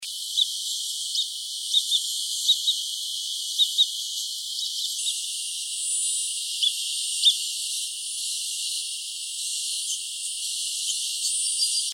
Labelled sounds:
Blue Swallow (Hirundo atrocaerulea)
- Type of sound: flight call
- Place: Chelinda Camp, Nyika National Park, Malawi
- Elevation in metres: 2300
- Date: 2017-12-01 09:00